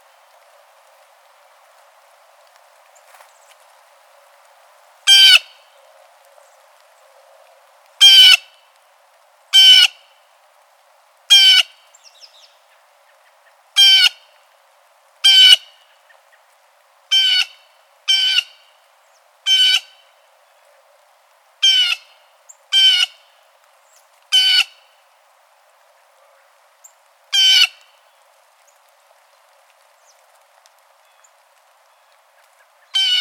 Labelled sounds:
Blue Jay (Cyanocitta cristata)
- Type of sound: call